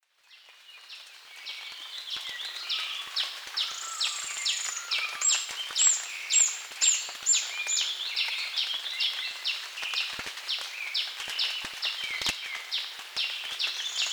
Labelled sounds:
Spotted Barbtail (Premnoplex brunnescens)
- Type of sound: song
- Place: Finca Buenos Aires, Vereda Los Alpes, Recetor, Casanare, Colombia
- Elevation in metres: 2050
- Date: 2015-04-12 05:50